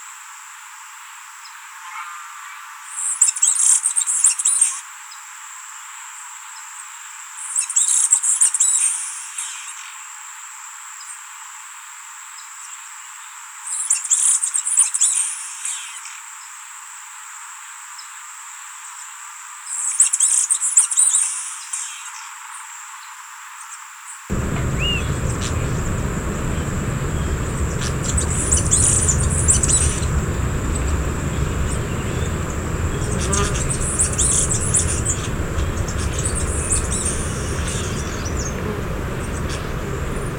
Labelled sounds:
Slaty Finch (Haplospiza rustica)
- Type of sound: song